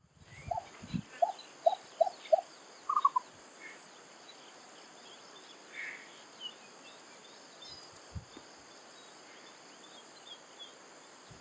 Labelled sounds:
Lesser Coucal (Centropus bengalensis)
- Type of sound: song
- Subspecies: bengalensis
- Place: Nong Khamsen wetland, Vientiane Prefecture, Laos
- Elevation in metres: 170
- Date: 2020-07-05 07:00
- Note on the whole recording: Singing from near top of small tree in wetland; other birds responding in distance (not audible here)